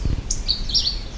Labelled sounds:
Claudia's Leaf Warbler (Phylloscopus claudiae)
- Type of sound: call
- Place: Hong Kong, China
- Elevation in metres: 200
- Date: 2020-01-23 13:30